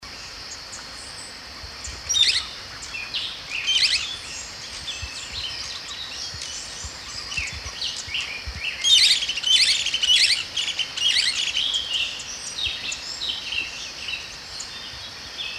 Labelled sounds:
Boat-billed Flycatcher (Megarynchus pitangua)
- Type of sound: call
- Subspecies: pitangua
- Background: Turdus flavipes (song), various unidentified (calls and songs)
- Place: Magdalena: San Lorenzo ridge, Sierra Nevada de Santa Marta, Colombia
- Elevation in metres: 1450
- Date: 2007-02-23 07:05
- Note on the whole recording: Humid forest. Krabbe (2008) cut 1. Tape reference: B 200-210